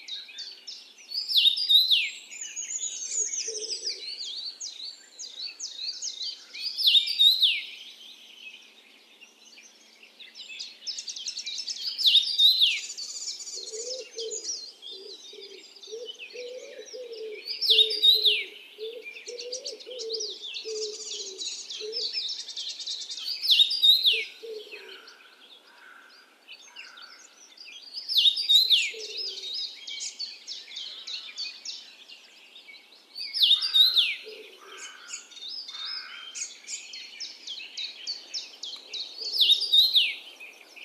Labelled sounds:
Common Rosefinch (Carpodacus erythrinus)
- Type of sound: song